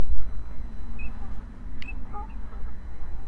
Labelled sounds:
Eurasian Teal (Anas crecca)
- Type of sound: call, flight call, nocturnal flight call
- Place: Rotterdam, Government of Rotterdam, South Holland, Netherlands
- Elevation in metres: -10
- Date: 2023-04-07 21:07